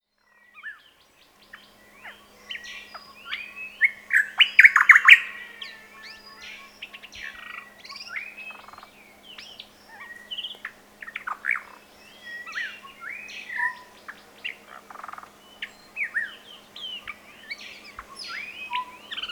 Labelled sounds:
Eastern Nicator (Nicator gularis)
- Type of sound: song
- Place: St Lucia, South Africa
- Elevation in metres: 20
- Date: 2017-11-30 08:30